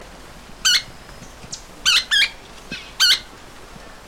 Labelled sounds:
Rusty-backed Spinetail (Cranioleuca vulpina)
- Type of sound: call
- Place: Orinoco river islands, Amazonas, Venezuela
- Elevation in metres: 100
- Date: 1997-03-28 09:30
- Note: ID certainty 90%. (Archiv. tape 58 side B track 38 seq. A)